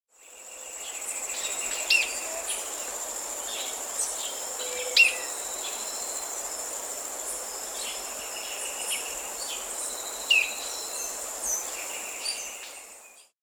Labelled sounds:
Dusky Antbird (Cercomacroides tyrannina)
- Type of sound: call
- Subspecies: tyrannina
- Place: Esmeraldas: Playa de Oro, village and vicinity, Río Santiago, Ecuador
- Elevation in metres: 60
- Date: 1996-06-21